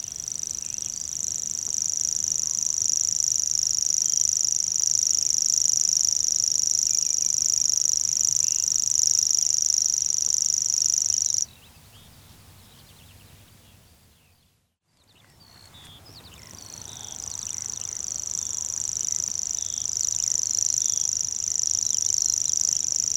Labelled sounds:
Common Grasshopper Warbler (Locustella naevia)
- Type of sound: song